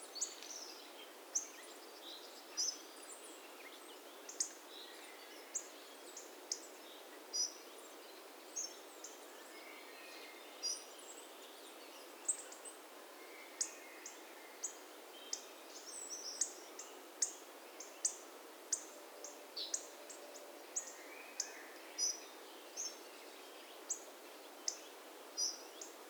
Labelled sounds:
Hawfinch (Coccothraustes coccothraustes)
- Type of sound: song